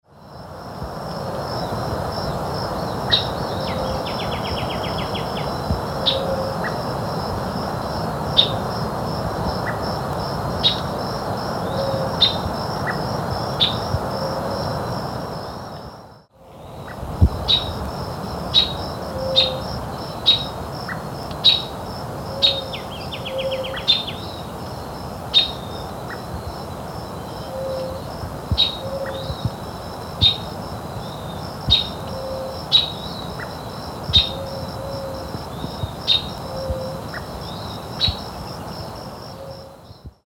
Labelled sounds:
Pale-legged Hornero (Furnarius leucopus)
- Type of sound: call
- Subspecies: tricolor
- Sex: female
- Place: Morona-Santiago: e-slope Cord. de Cutucú: Uuntsuants, Ecuador
- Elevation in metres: 520
- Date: 2002-02-02 07:00